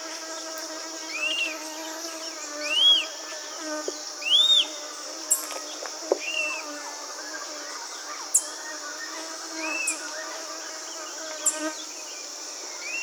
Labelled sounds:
Zimmer's Flatbill (Tolmomyias assimilis)
- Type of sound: song